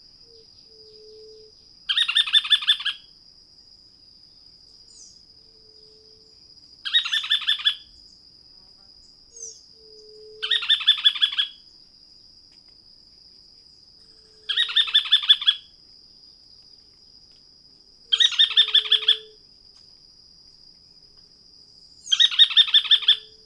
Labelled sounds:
White-eyed Foliage-gleaner (Automolus leucophthalmus)